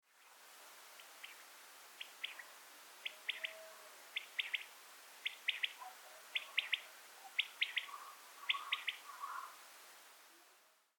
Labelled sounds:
Common Quail (Coturnix coturnix)
- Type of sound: nocturnal flight call
- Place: Arrondissement de Chinon (near Savigné-sur-Lathan), Indre-et-Loire, Centre-Val de Loire, France
- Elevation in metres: 90
- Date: 2023-05-08 01:34